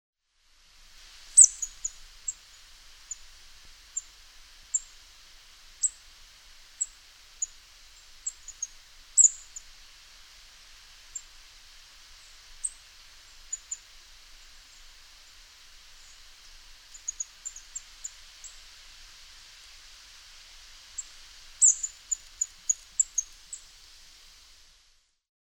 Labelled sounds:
Marsh Tit (Poecile palustris)
- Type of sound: call
- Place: Treignes, Namur, Belgium
- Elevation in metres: 280
- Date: 2022-01-24 13:00